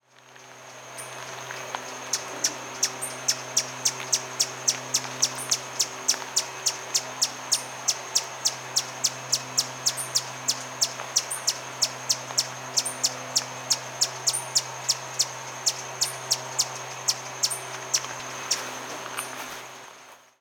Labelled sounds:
Rufous-tailed Hummingbird (Amazilia tzacatl)
- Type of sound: call
- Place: Arena Observatory Lodge, San Ramón, Alajuela Province, Costa Rica
- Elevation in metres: 750
- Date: 2021-11-20 14:04
- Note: Bird calling from purple flowering bush